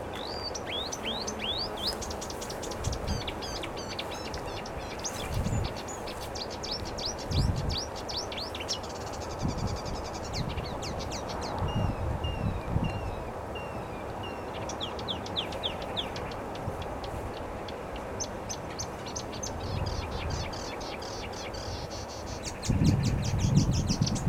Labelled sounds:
Marsh Warbler (Acrocephalus palustris)
- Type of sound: song